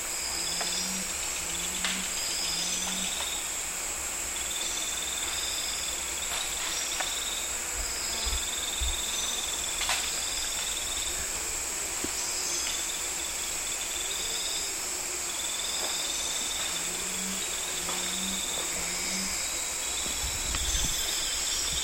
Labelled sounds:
Goliath Coucal (Centropus goliath)